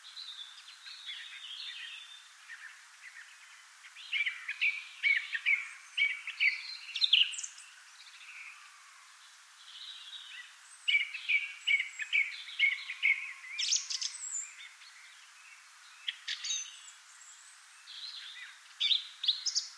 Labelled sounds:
Song Thrush (Turdus philomelos)
- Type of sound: song